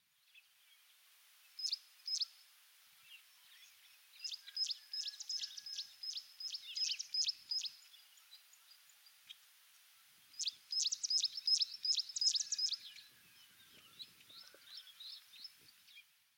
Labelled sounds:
Tawny-flanked Prinia (Prinia subflava)
- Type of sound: song
- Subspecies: subflava
- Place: Guereo, Thiès, Senegal
- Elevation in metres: 10
- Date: 2016-05-15 07:30